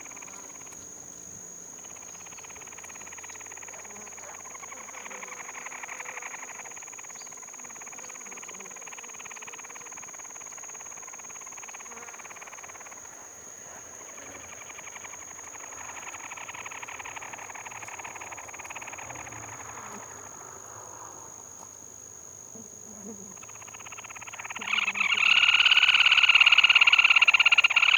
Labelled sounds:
Red-and-white Crake (Laterallus leucopyrrhus)
- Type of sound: call